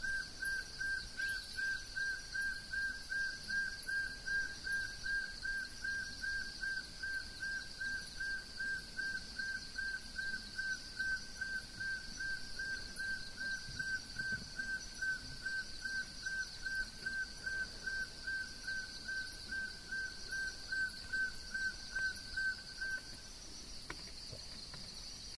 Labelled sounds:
Pearl-spotted Owlet (Glaucidium perlatum)
- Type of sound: call